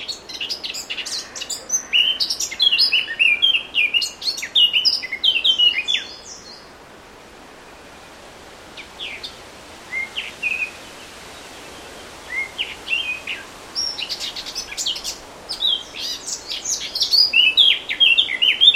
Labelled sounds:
Eurasian Blackcap (Sylvia atricapilla)
- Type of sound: song